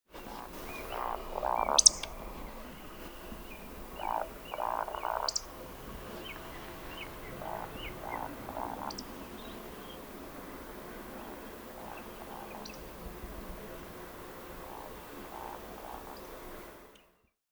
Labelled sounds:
Eurasian Woodcock (Scolopax rusticola)
- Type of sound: flight call
- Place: Tynset, Hedmark, Norway
- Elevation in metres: 950
- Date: 2014-06-14 00:00